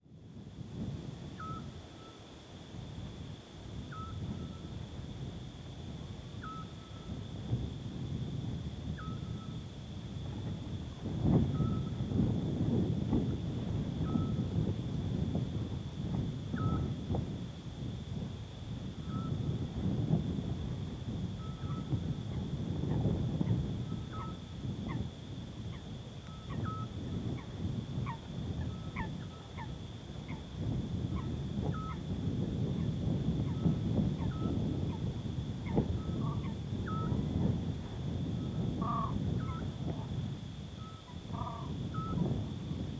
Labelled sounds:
Eurasian Scops Owl (Otus scops)
- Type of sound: song
- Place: Hoya de Huesca/Plana de Uesca (near Montmesa), Huesca, Aragón, Spain
- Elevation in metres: 420
- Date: 2021-03-28 20:30
- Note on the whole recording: High-pass 500hz Noise-reduction -5db Normalized -12db